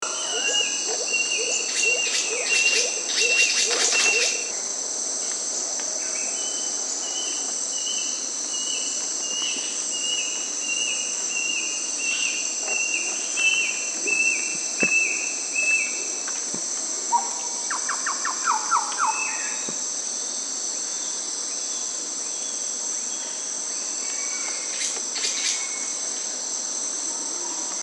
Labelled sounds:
Biak Black Flycatcher (Myiagra atra)
- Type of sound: call
- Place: Biak, Papua Barat (West Papua), Indonesia
- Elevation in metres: 120
- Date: 2013-07-16 08:58